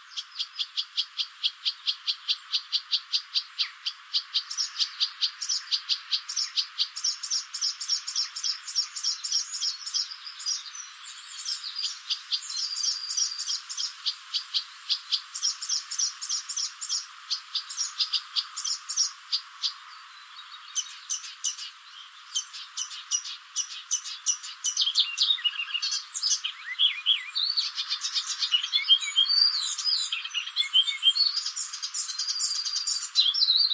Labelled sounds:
Icterine Warbler (Hippolais icterina)
- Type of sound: song